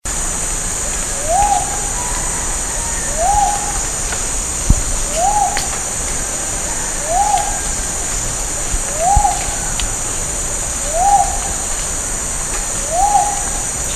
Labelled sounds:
Sultan's Cuckoo-Dove (Macropygia doreya)
- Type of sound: song
- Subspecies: sanghirensis
- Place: Siau Island, Indonesia
- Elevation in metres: 340
- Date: 2009-03-09 00:00